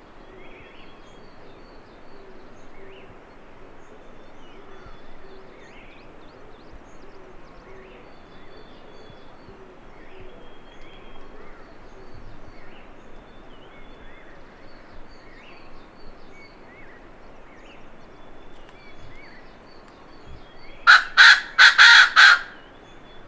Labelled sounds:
Koklass Pheasant (Pucrasia macrolopha)
- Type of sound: song